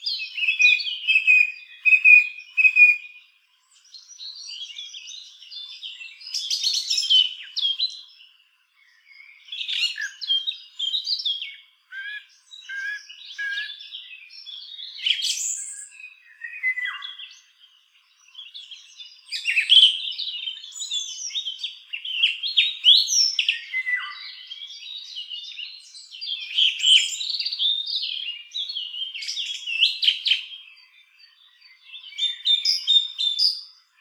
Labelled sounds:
Song Thrush (Turdus philomelos)
- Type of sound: song